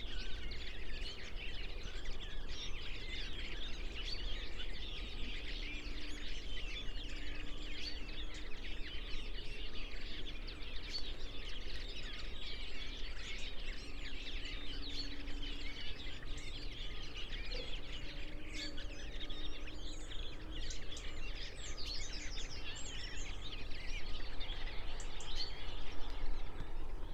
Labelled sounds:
Common Linnet (Linaria cannabina)